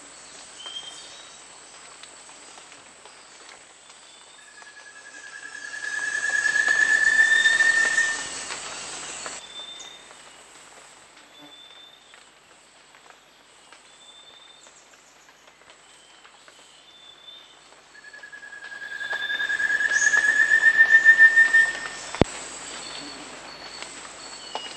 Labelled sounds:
Black-headed Antthrush (Formicarius nigricapillus)
- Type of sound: song